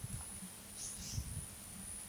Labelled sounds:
Black-naped Monarch (Hypothymis azurea)
- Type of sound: call
- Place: Song Phi Nong, Kaeng Krachan District, Phetchaburi, Thailand
- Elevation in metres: 110
- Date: 2023-11-24 15:01